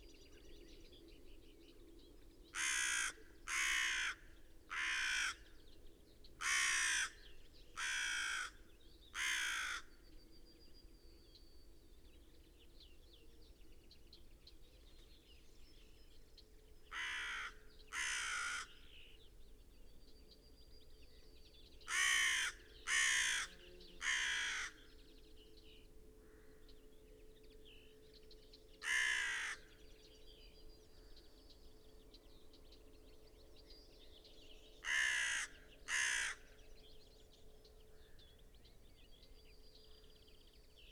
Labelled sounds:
Carrion Crow (Corvus corone)
- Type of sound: call
- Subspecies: corone
- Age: adult
- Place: Ryedale District (near West Lutton), North Yorkshire, England, United Kingdom
- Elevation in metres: 90
- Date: 2023-06-15 06:10